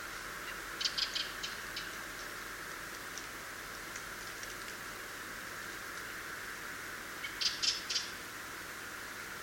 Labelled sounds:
Fieldfare (Turdus pilaris)
- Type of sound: call
- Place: Straumsbukta SNI, Norway
- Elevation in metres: 10
- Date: 2013-09-25 05:00
- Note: Birch / Willow shrubbery Zoom H6 Telinga stereo PIP